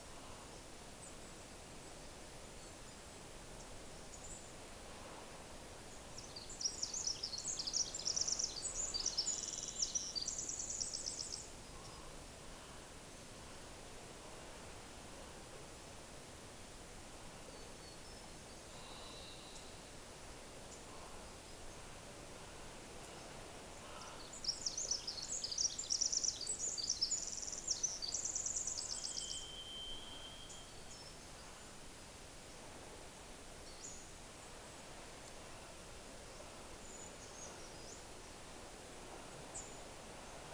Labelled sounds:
Pacific Wren (Troglodytes pacificus)
- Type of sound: song